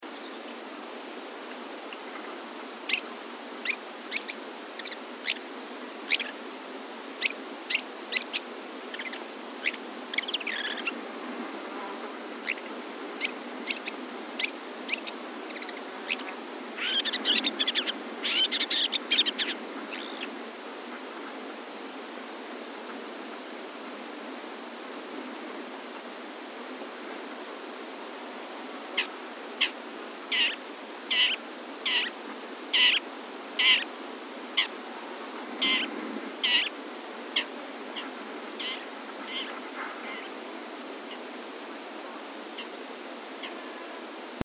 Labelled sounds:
Isabelline Shrike (Lanius isabellinus)
- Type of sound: song
- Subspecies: isabellinus
- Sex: male
- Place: Khongoryn Sand Dunes, Mongolia
- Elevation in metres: 1400
- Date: 2013-05-13 16:40